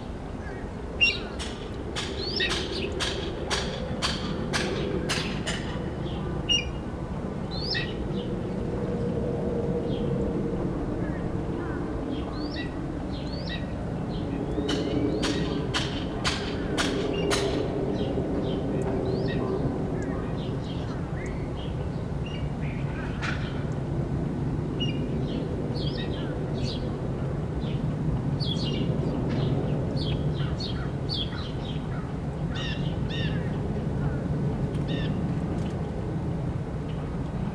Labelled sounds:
Blue Jay (Cyanocitta cristata)